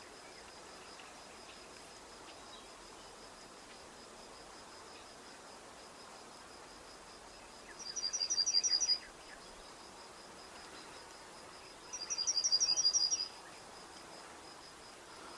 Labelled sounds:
Yellowhammer (Emberiza citrinella)
- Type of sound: song